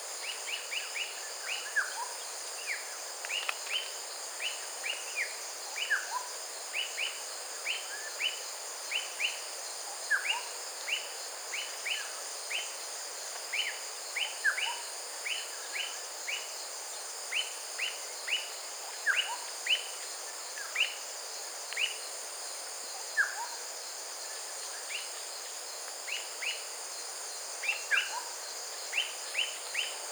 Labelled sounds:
Black-winged Oriole (Oriolus nigripennis)
- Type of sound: song
- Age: adult
- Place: Campala, Quebo, Tombali, Guinea-Bissau
- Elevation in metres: 30
- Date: 2023-06-12 08:30